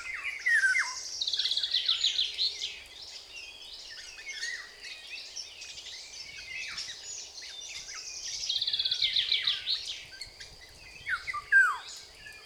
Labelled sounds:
Eurasian Golden Oriole (Oriolus oriolus)